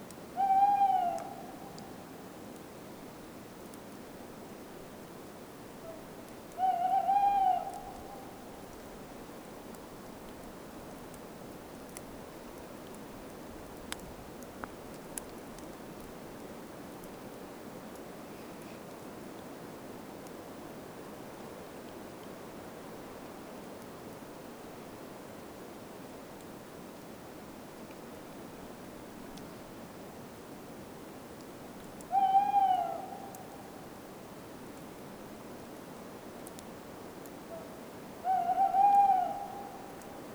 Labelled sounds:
Tawny Owl (Strix aluco)
- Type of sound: song
- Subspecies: aluco
- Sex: male
- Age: adult
- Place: Szokolya, Vác District, Pest County, Hungary
- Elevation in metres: 700
- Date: 2012-03-02 03:30